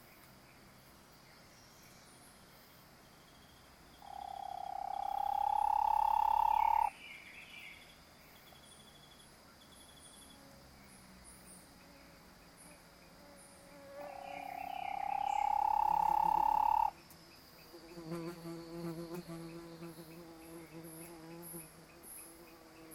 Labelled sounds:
White-breasted Tapaculo (Eleoscytalopus indigoticus)
- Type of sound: song